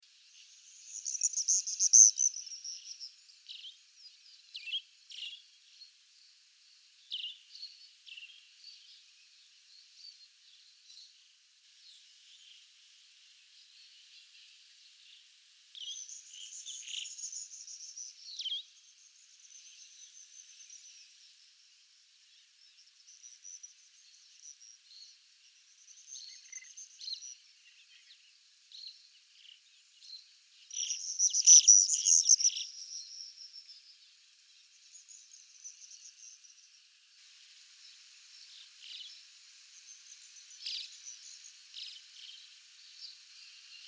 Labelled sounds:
Andean Swift (Aeronautes andecolus)
- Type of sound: call
- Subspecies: andecolus
- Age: adult
- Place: Reserva Paraba Frente Roja (Armonia), Departamento de Cochabamba, Bolivia
- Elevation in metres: 1500
- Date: 2021-11-20 07:40
- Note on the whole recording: periodic calls in flight from ten birds evidently nesting in the cliffs; interval shortened at 0:49